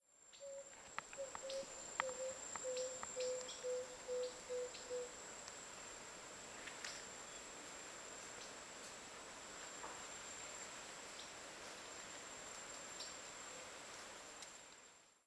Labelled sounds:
Western Bluebill (Spermophaga haematina)
- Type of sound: call
- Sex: female
- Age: adult
- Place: Gunjur forest, Kombo South, Brikama, Gambia
- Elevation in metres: 10
- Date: 2023-11-26 12:30